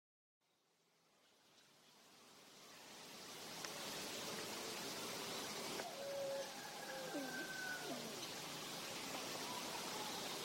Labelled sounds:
Lesser Roadrunner (Geococcyx velox)
- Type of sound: song
- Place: El Tizatillo, near Tegucigalpa, Honduras
- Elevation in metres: 1300
- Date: 2022-01-15 09:30